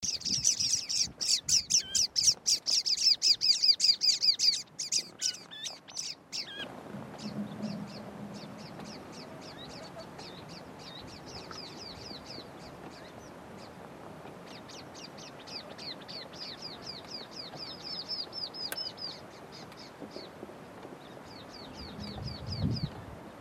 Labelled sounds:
Rufous-eared Warbler (Malcorus pectoralis)
- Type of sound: call
- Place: Cradock, Stormberg District, Eastern Cape, South Africa
- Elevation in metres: 1100
- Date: 2017-05-20 11:00
- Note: Several birds seen and heard calling amongst some low Acacia Karoo trees in a rocky area in late autumn